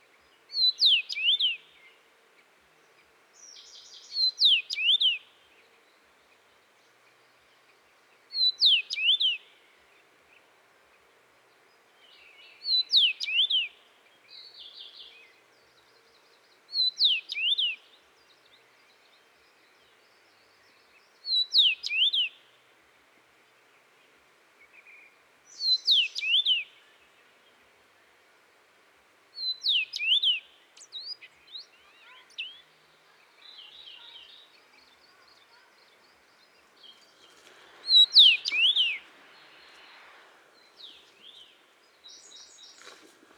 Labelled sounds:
Common Rosefinch (Carpodacus erythrinus)
- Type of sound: song